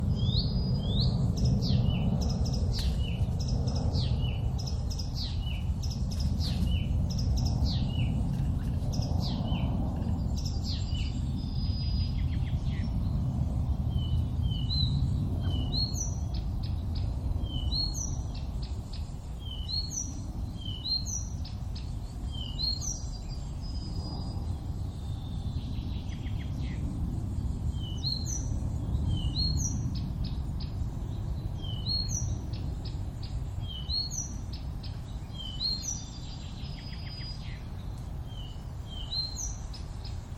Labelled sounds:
Blyth's Reed Warbler (Acrocephalus dumetorum)
- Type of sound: imitation, song
- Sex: male
- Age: adult
- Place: Region Hannover (near Langenhagen), Niedersachsen, Germany
- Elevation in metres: 50
- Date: 2021-06-24 06:03
- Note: Tascam DR-05X – recording not modified. Recorded in ground herbal layer. Bird was mainly singing from the top of a mugwort (Artemisia vulgaris – „Beifuß“ in German) plant. Noise from airplane taking off. Imitation of Dendrocopos major